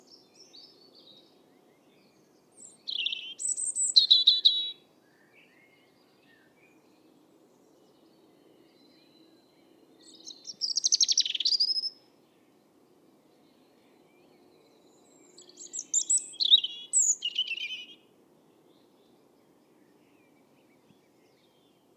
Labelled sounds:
European Robin (Erithacus rubecula)
- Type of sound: song
- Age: adult
- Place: Arrondissement de Pontivy (near Campénéac), Morbihan, Bretagne, France
- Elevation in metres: 90
- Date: 2024-03-25 19:54